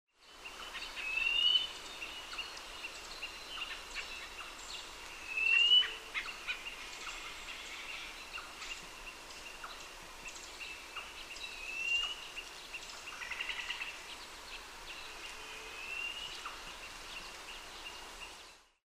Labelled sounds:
Ruddy-capped Nightingale-Thrush (Catharus frantzii)
- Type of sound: call
- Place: Unión Reforma, San Marcos, Guatemala
- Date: 2024-02-13 18:00